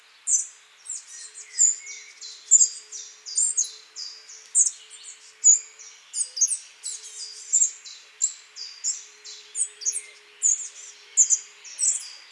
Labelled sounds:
Spotted Flycatcher (Muscicapa striata)
- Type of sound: song
- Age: adult
- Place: Hesse (near Frankfurt am Main), Darmstadt, Hessen, Germany
- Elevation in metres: 160
- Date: 2021-06-05 11:00